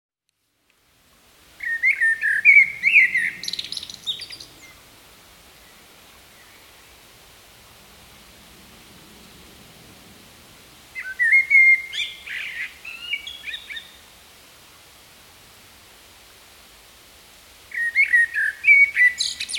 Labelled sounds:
Common Blackbird (Turdus merula)
- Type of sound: song
- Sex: male
- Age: adult
- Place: L'Abbaye, Jura-Nord vaudois, Vaud, Switzerland
- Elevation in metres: 1000
- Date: 2013-06-25 10:00